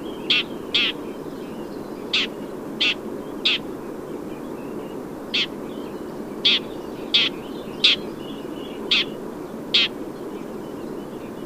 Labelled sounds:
Red-backed Shrike (Lanius collurio)